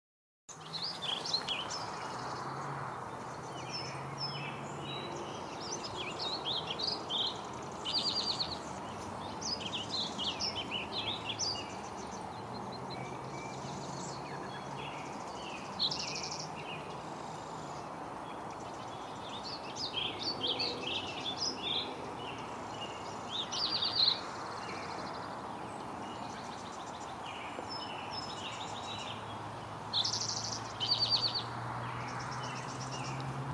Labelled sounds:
Warbling Vireo (Vireo gilvus)
- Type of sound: song
- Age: adult
- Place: Vancouver Island (near Victoria), Capital, British Columbia, Canada
- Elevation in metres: 10
- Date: 2021-06-06 08:00